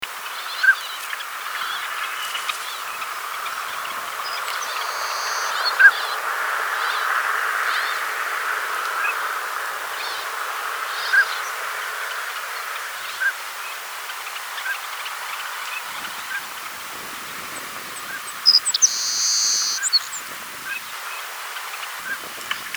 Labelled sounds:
Northern Pintail (Anas acuta)
- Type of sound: call
- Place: Safety Sound, Nome Census Area, Alaska, United States
- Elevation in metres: 0
- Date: 2015-06-02 14:08